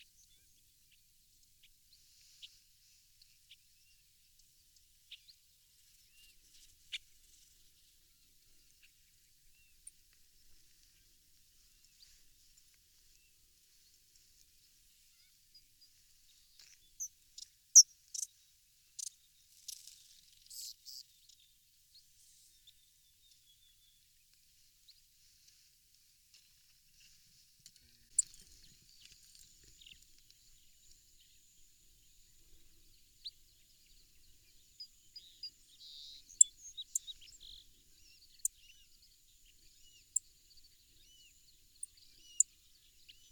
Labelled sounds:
Savannah Sparrow (Passerculus sandwichensis)
- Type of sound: call